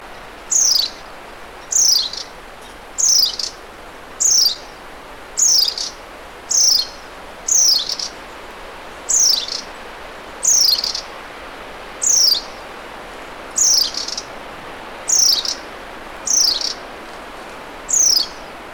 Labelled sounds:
Mountain Wren (Troglodytes solstitialis)
- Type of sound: call
- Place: Dinira National Park, Lara, Venezuela
- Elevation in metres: 2400
- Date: 2000-07-23 09:00
- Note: ID certainty 100%. (Archiv. tape 111 side B track 24 seq. A)